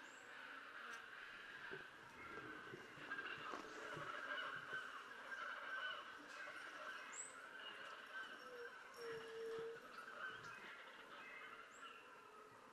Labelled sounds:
Rufous-bellied Chachalaca (Ortalis wagleri)